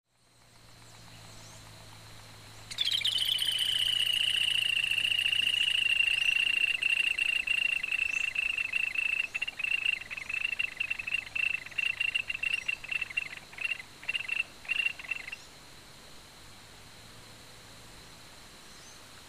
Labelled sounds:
Krattrikse (Laterallus viridis)
- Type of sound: song
- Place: La Carapa, Macouria, French Guiana
- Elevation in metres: 10
- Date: 2009-10-31 15:50
- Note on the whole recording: after playback (same bird as XC42703)